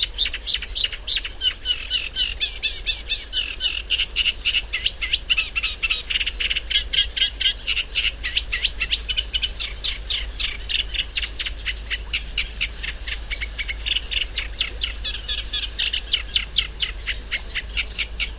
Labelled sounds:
Eurasian Reed Warbler (Acrocephalus scirpaceus)
- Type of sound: song